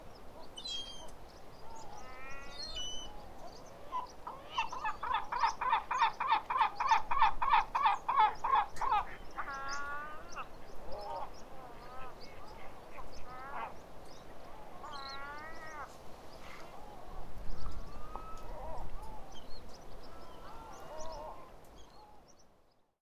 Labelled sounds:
Yellow-legged Gull (Larus michahellis)
- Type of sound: call
- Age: adult
- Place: La Faute-sur-Mer, Vendée, Pays de la Loire, France
- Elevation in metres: 0
- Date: 2019-10-24 16:30